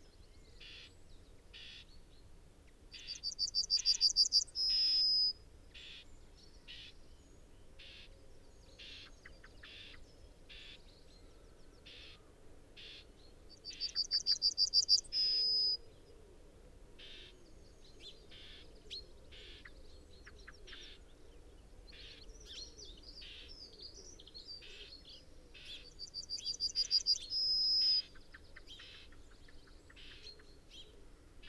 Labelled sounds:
Yellowhammer (Emberiza citrinella)
- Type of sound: song